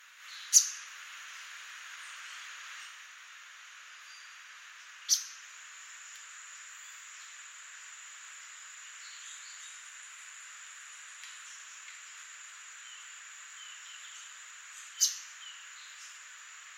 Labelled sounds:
Fulvous-breasted Flatbill (Rhynchocyclus fulvipectus)
- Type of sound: call
- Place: PNN Tatamá - Cerro Montezuma, Colombia
- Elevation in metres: 1600
- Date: 2017-01-16 09:30